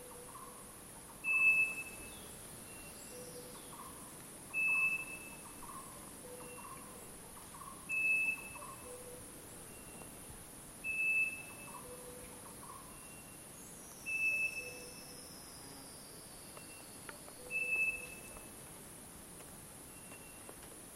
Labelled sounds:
Sumatran Wren-Babbler (Napothera albostriata)
- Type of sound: song